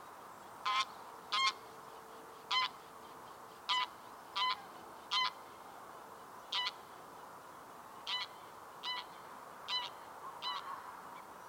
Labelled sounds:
Greylag Goose (Anser anser)
- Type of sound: call
- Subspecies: anser
- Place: Oudewater, Oudewater, Utrecht, Netherlands
- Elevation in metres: 0
- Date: 2019-10-20 09:45